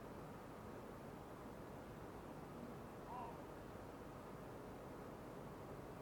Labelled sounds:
Eurasian Bittern (Botaurus stellaris)
- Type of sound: nocturnal flight call
- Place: Malmö, Malmö Municipality, Skåne län, Sweden
- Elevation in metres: 10
- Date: 2023-11-21 18:30
- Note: Nocmig in central Malmö